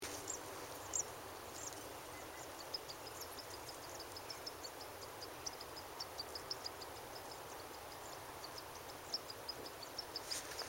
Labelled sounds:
Zitting Cisticola (Cisticola juncidis)
- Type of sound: call
- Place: Gujan-Mestras, Gironde, Aquitaine, France
- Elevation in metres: 0
- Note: Swamp Species in the area: Cettia cetti, Emberiza schoeniclus, Anthus pratensis, Remiz pendulinus, Saxicola torquatus, Troglodytes troglodytes, Rallus aquaticus